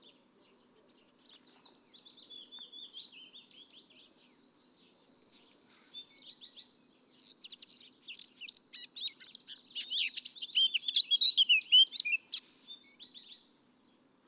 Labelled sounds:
Eurasian Blackcap (Sylvia atricapilla)
- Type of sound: song